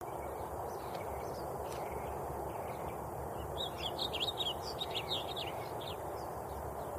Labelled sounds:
Blue Grosbeak (Passerina caerulea)
- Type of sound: song
- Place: Sitio Ramsar Río San Pedro-Meoqui, Meoqui Municipality, Chihuahua, Mexico
- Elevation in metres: 1100
- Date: 2012-05-20 08:30